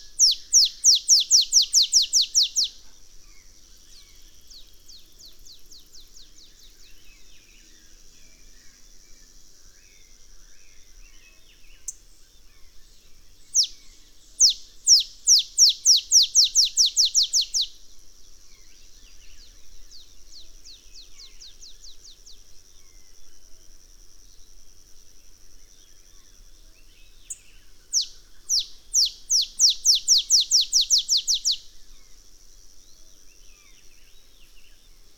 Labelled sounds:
Olive Sparrow (Arremonops rufivirgatus)
- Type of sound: song